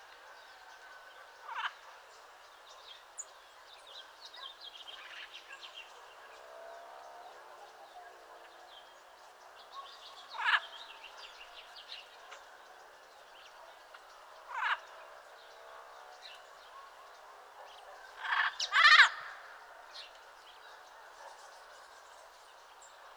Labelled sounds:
Yellow-headed Amazon (Amazona oratrix)
- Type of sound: call